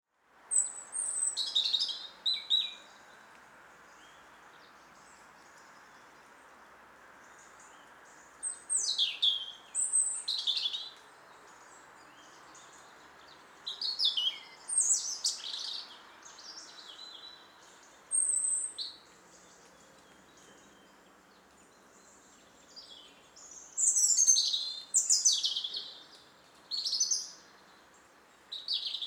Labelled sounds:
European Robin (Erithacus rubecula)
- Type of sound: song
- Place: L'âne qui vole (near Cordes-sur-Ciel), Tarn, Occitanie, France
- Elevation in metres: 180
- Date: 2022-10-27 09:25